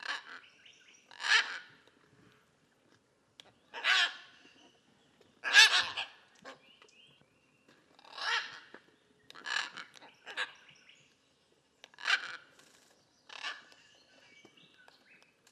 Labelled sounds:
Military Macaw (Ara militaris)
- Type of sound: call